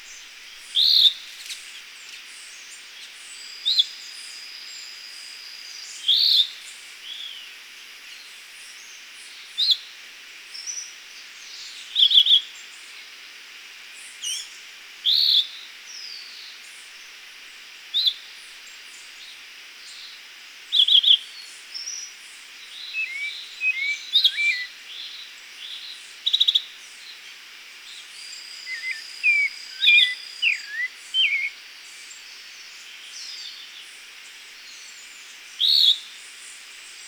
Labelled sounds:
Thick-billed Euphonia (Euphonia laniirostris)
- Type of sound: song
- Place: Vía a las Cascadas, Mindo, Pichincha, Ecuador
- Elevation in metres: 1300
- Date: 2023-11-12 13:09